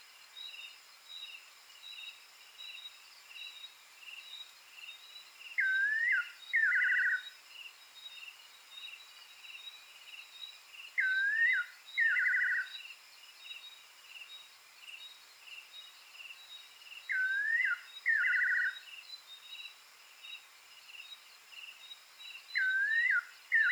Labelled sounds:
Black-shouldered Nightjar (Caprimulgus nigriscapularis)
- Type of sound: song